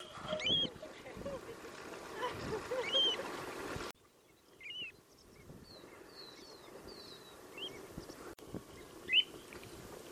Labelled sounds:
American Golden Plover (Pluvialis dominica)
- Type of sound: call
- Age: juvenile
- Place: Pleubian, Côtes-d'Armor, Bretagne, France
- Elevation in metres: 0
- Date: 2021-10-08 14:00
- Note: These calls are recorded while the bird is posed